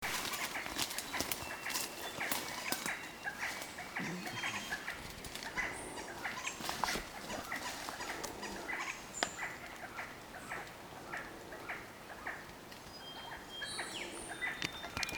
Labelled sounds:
Resplendent Quetzal (Pharomachrus mocinno)
- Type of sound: alarm call
- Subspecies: mocinno
- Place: Parque Nacional La Muralla, Olancho, Honduras
- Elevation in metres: 900
- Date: 2016-07-30 09:00